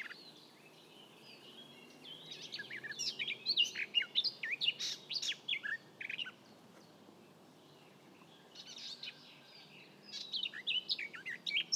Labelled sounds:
Garden Warbler (Sylvia borin)